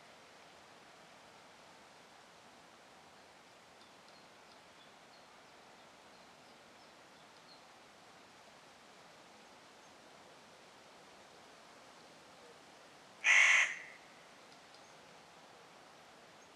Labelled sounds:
Spotted Nutcracker (Nucifraga caryocatactes)
- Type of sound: call